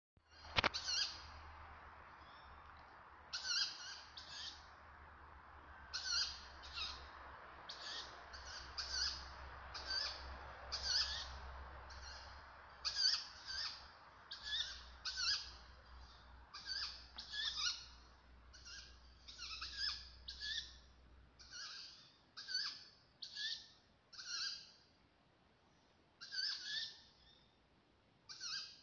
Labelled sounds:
Tawny Owl (Strix aluco)
- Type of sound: begging call
- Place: Bavaria (near Herrsching am Ammersee), Oberbayern, Bayern, Germany
- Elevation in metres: 600
- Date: 2017-05-26 23:00